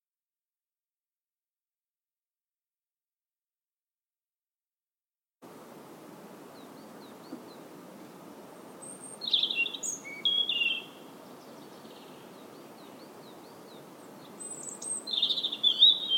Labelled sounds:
European Robin (Erithacus rubecula)
- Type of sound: song